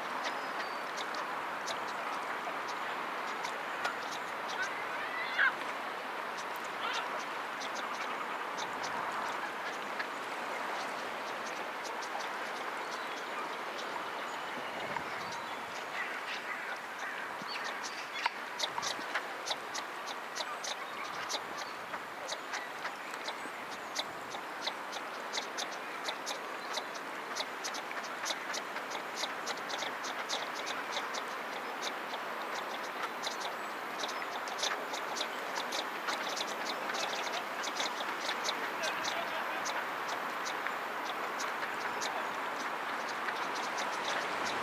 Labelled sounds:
Northern Shoveler (Spatula clypeata)
- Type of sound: call